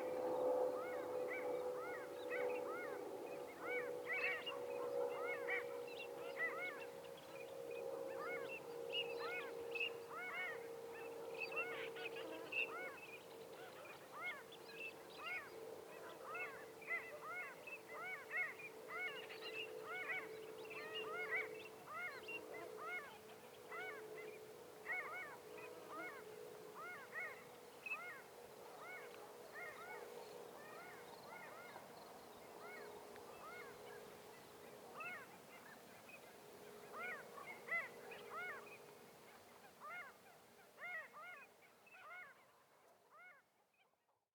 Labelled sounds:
White-backed Stilt (Himantopus melanurus)
- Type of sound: call